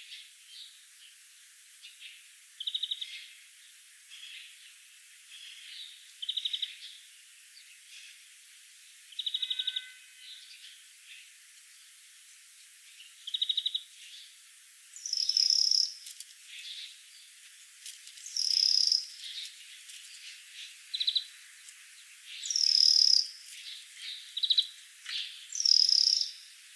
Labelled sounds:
European Greenfinch (Chloris chloris)
- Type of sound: song